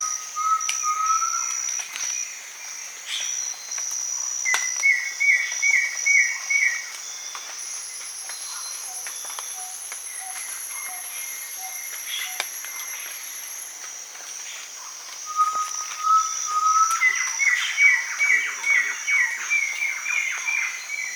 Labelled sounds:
Undulated Tinamou (Crypturellus undulatus)
- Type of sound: song
- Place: Sani lodge, Napo, Ecuador
- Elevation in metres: 220
- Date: 2012-04-01 06:20
- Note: 2 songs